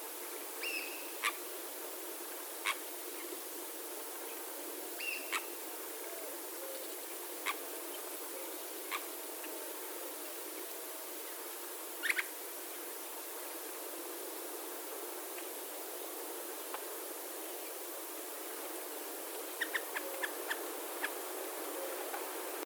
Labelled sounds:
Nutting's Flycatcher (Myiarchus nuttingi)
- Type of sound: call